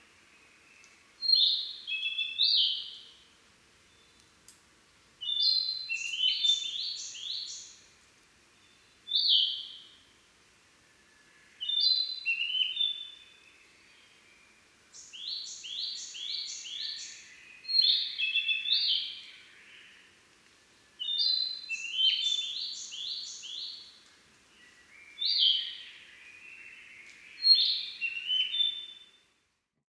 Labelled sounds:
Narcissus Flycatcher (Ficedula narcissina)